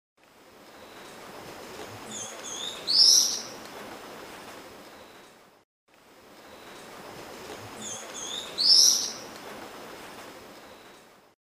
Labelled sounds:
Fulvous-breasted Flatbill (Rhynchocyclus fulvipectus)
- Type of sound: song
- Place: Esmeraldas: Río Negro Chico, S of Alto Tambo, Ecuador
- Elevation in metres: 1100